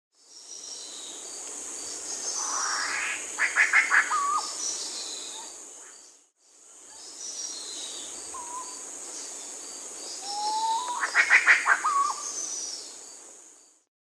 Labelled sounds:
Purple-throated Fruitcrow (Querula purpurata)
- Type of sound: call
- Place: Esmeraldas: San Miguel, Río Cayapas, Ecuador
- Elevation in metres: 70